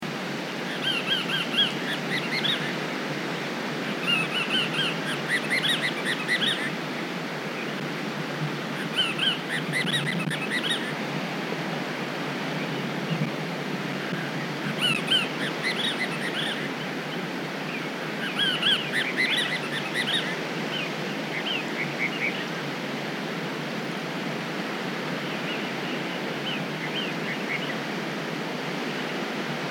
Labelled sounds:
Cassin's Kingbird (Tyrannus vociferans)
- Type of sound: song
- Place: 14 NE of Trinidad (Model) along US 350, Las Animas County, Colorado, United States
- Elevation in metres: 1700
- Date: 2013-06-11 04:55
- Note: Significant wind noise. Several birds roosting in cottonwoods near seemingly-abandoned farm property, giving RRV (Regularly Repeated Vocalization), i.e., predawn chorus song. Signal amplified several dB, and noise below 100 Hz filtered. Habitat is agricultural land/shortgrass prairie/desert scrub